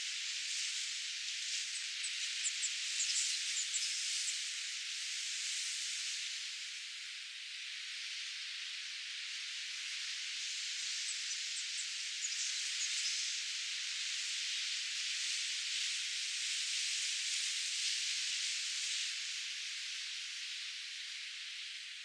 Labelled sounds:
Savannah Sparrow (Passerculus sandwichensis)